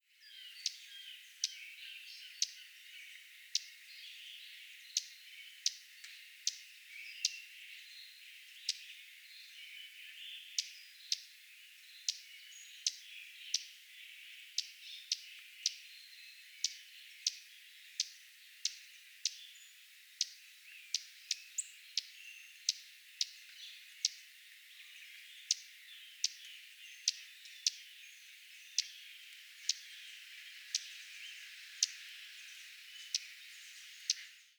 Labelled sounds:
Grey-hooded Sierra Finch (Phrygilus gayi)
- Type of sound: call
- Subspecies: gayi
- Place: Cementerio Aculeo, Maipo, Región Metropolitana, Chile
- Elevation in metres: 380
- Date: 2016-12-16 13:00
- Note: The bird was perched on a tree singing these calls